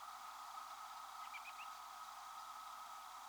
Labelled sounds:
Hudsonian Whimbrel (Numenius hudsonicus)
- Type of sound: flight call
- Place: Hazen St. 2 WB (near Norwich), Windsor County, Vermont, United States
- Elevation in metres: 170
- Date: 2022-10-17 5:27